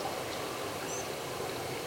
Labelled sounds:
Spotted Flycatcher (Muscicapa striata)
- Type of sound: call, flight call, nocturnal flight call
- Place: Great Britain (near Meppershall), Central Bedfordshire, England, United Kingdom
- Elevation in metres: 70
- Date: 2020-05-09 01:09